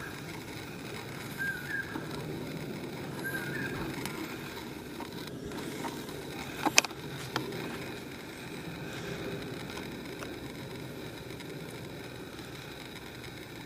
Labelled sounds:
Common Poorwill (Phalaenoptilus nuttallii)
- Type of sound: call
- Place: Richmond, Contra Costa County, California, United States
- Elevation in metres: 90
- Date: 2014-03-17 23:19